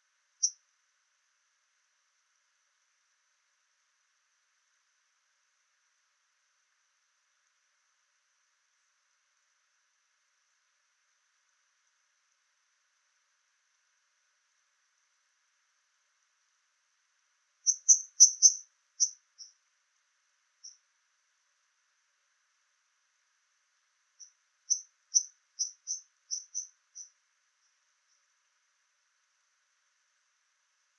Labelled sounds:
White-throated Dipper (Cinclus cinclus)